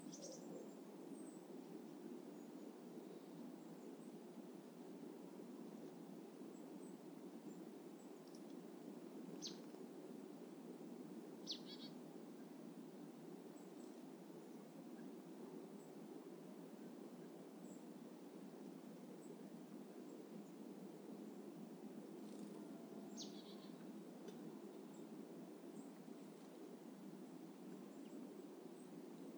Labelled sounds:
Marsh Tit (Poecile palustris)
- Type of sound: call